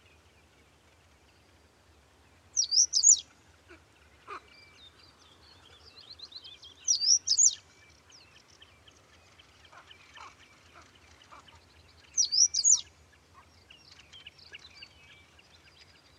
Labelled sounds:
Citrine Wagtail (Motacilla citreola)
- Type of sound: song